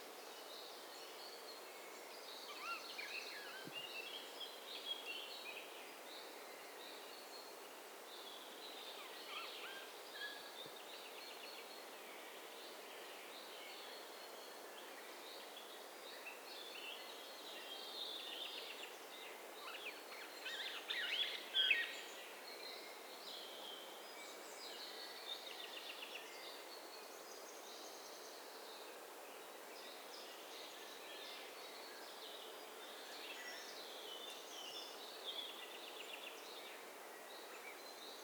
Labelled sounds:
Common Blackbird (Turdus merula)